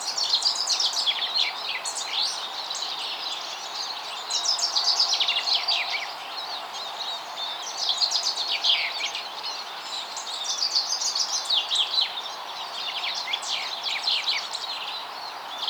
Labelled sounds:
Common Chaffinch (Fringilla coelebs)